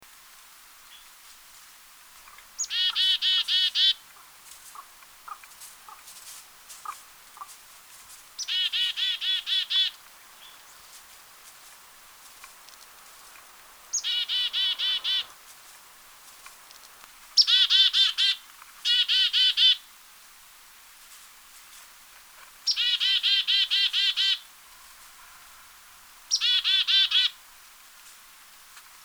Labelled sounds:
Black-capped Chickadee (Poecile atricapillus)
- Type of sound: call
- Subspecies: garrinus
- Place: Black Canyon of the Gunnison River, Gunnison Co, CO, United States
- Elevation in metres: 2600
- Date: 2015-04-21 14:37